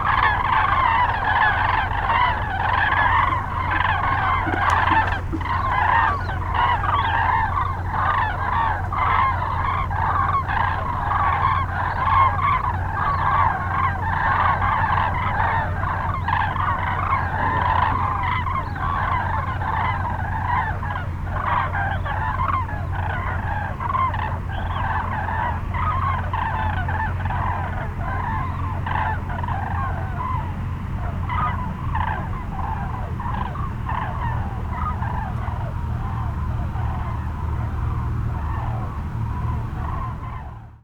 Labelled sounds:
Common Crane (Grus grus)
- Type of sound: flight call